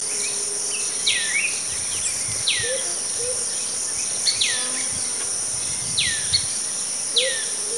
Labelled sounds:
Streaked Flycatcher (Myiodynastes maculatus)
- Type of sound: song
- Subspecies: insolens
- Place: Rancho Cielito, Tamaulipas 100 -, Mexico
- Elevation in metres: 1000
- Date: 2000-06-03 16:00